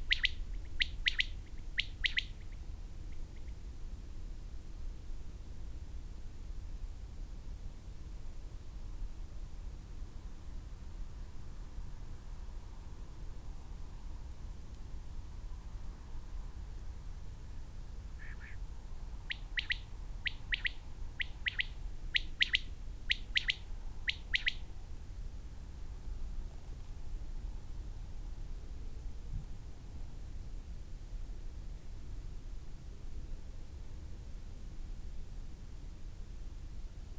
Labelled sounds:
Common Quail (Coturnix coturnix)
- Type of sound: song